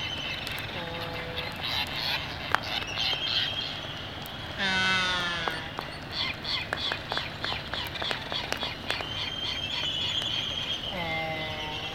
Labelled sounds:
Laysan Albatross (Phoebastria immutabilis)